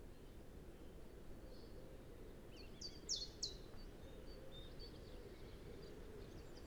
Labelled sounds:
Common Chiffchaff (Phylloscopus collybita)
- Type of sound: song
- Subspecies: collybita
- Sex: male
- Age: adult
- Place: Ryedale District (near West Lutton), North Yorkshire, England, United Kingdom
- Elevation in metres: 100
- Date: 2022-04-16 06:18